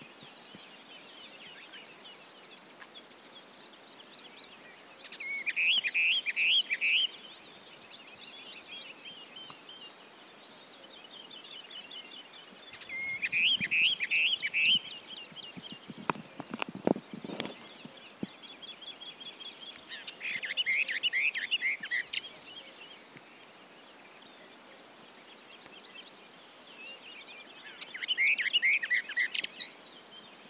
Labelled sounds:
Western Orphean Warbler (Curruca hortensis)
- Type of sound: song